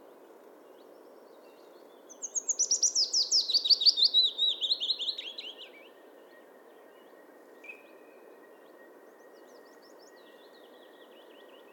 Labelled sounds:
Willow Warbler (Phylloscopus trochilus)
- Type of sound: song